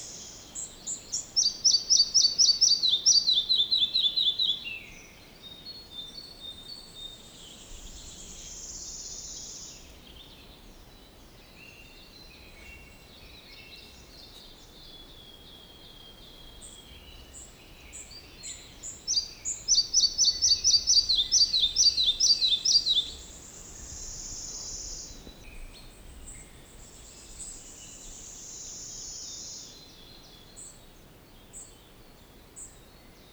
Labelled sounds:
Red-breasted Flycatcher (Ficedula parva)
- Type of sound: song